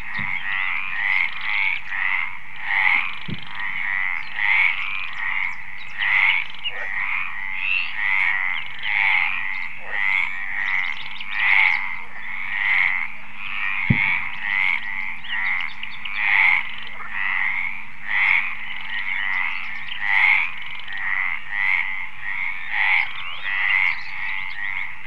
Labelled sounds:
Baillon's Crake (Zapornia pusilla)